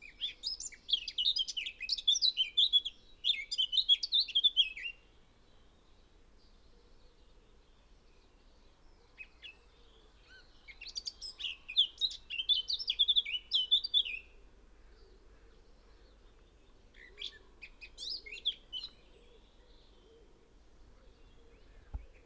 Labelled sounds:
Eurasian Blackcap (Sylvia atricapilla)
- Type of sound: song